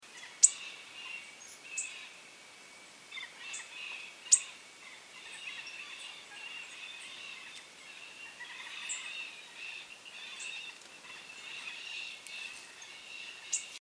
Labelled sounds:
Grey-hooded Bush Tanager (Cnemoscopus rubrirostris)
- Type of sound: call
- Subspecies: rubrirostris
- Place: Tapichalaca NR, Zamora Chinchipe, Ecuador
- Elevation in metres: 2600
- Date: 2018-03-30